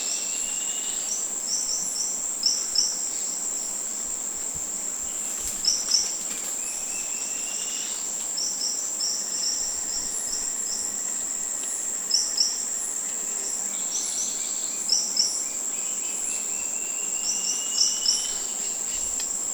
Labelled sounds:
Blue-necked Jacamar (Galbula cyanicollis)
- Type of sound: song